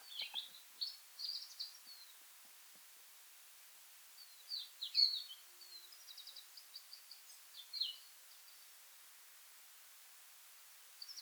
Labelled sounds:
European Robin (Erithacus rubecula)
- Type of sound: song
- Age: adult
- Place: Gmina Podegrodzie (near Brzezna), nowosądecki, Małopolskie, Poland
- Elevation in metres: 300
- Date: 2020-06-20 10:30